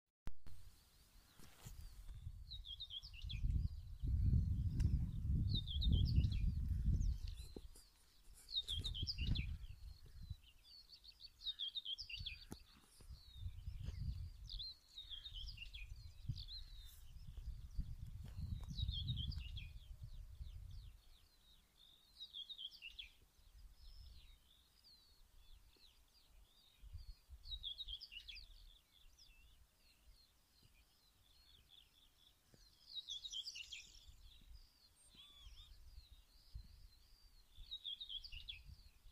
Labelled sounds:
Common Whitethroat (Curruca communis)
- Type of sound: song
- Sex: male
- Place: Gmina Kamień (near Kamień), rzeszowski, Województwo podkarpackie, Poland
- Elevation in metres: 200
- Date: 2019-06-07 08:00
- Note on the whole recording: Cultivated fields, a songbird on the peaks of small trees